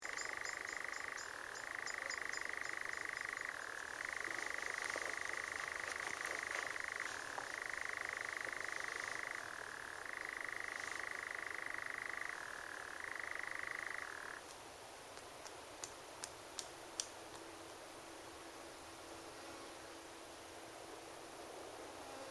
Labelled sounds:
European Nightjar (Caprimulgus europaeus)
- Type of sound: song
- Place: La Teste-de-Buch, Gironde, Aquitaine, France
- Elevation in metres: 50
- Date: 2013-06-03 22:30